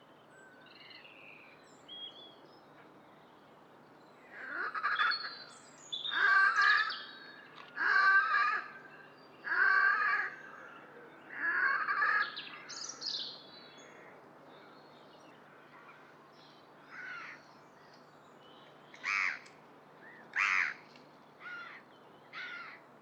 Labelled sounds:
Red-necked Grebe (Podiceps grisegena)
- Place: Sainte-Gemmes-sur-Loire, Maine-et-Loire, Pays de la Loire, France
- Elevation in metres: 20
- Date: 2021-03-25 18:00